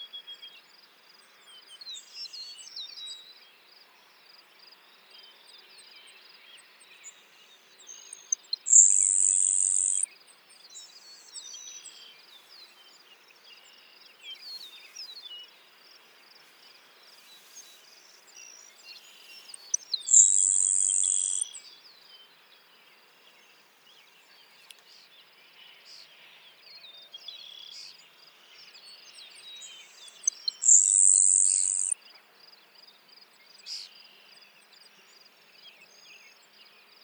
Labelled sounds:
Grasshopper Sparrow (Ammodramus savannarum)
- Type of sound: song